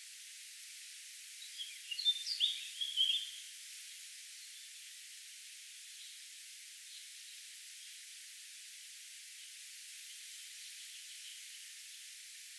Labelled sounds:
Eurasian Blackcap (Sylvia atricapilla)
- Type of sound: song